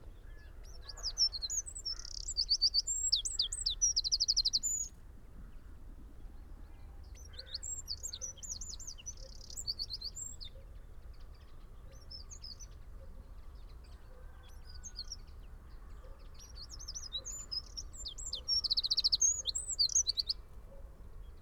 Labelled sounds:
Eurasian Wren (Troglodytes troglodytes)
- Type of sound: song
- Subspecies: troglodytes
- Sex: male
- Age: adult
- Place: Ryedale Ditrict, (near Helperthorpe), North Yorkshire, England, United Kingdom
- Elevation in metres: 80
- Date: 2019-10-14 07:37
- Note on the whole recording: Wren song ... parabolic ... not filtered ... background noise